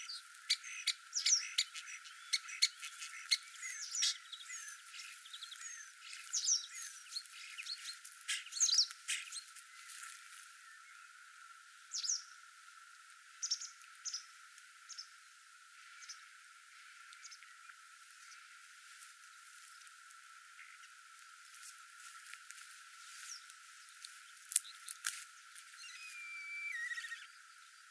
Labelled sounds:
Common Starling (Sturnus vulgaris)